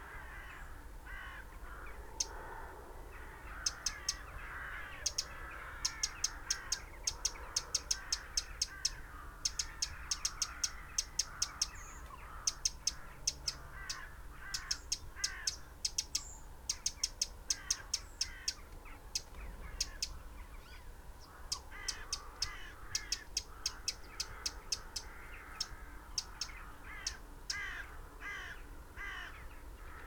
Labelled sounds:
Eurasian Wren (Troglodytes troglodytes)
- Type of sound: call
- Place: Ryedale District (near Helperthorpe), North Yorkshire, England, United Kingdom
- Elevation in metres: 90
- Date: 2016-12-05 08:26
- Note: Wren call ... not filtered ... open lavalier mics clipped to bush ... background noise ... time edited